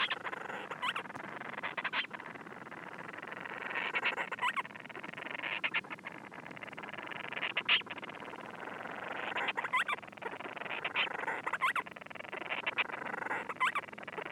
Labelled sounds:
Band-rumped Storm Petrel (Hydrobates castro)
- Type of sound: song
- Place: Praia, Açores, Portugal
- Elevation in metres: 20
- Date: 2019-12-08 23:30